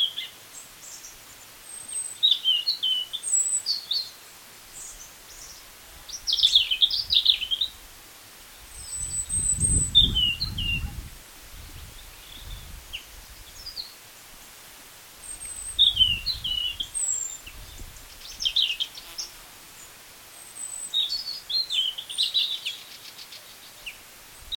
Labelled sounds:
European Robin (Erithacus rubecula)
- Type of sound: song